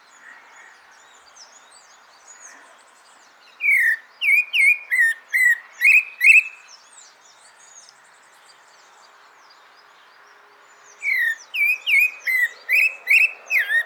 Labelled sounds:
Pale-breasted Thrush (Turdus leucomelas)
- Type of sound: song